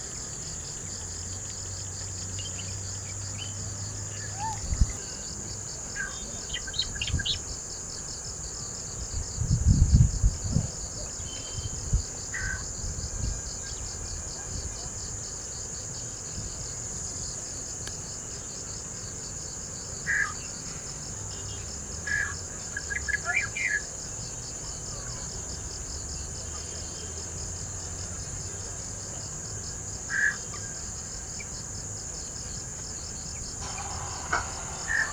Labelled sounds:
Greater Swamp Warbler (Acrocephalus rufescens)